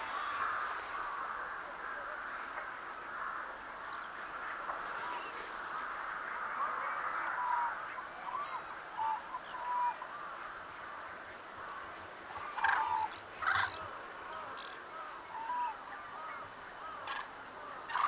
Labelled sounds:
Black-necked Crane (Grus nigricollis)
- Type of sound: flight call